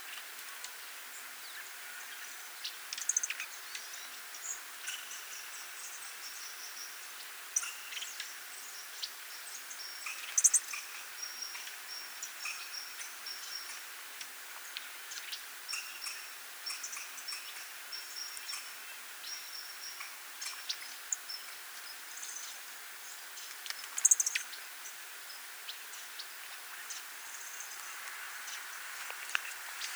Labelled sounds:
Dark-eyed Junco (Junco hyemalis)